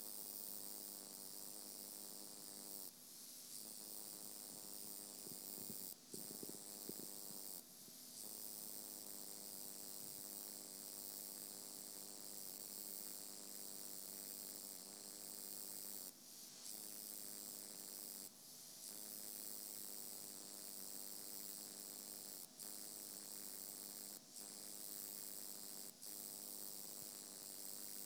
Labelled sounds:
Roesel’s Bush-cricket (Roeseliana roeselii)
- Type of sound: calling song